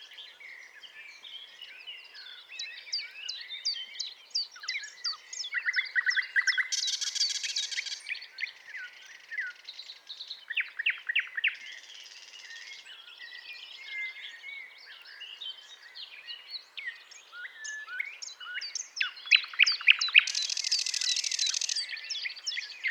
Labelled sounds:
Thrush Nightingale (Luscinia luscinia)
- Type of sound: song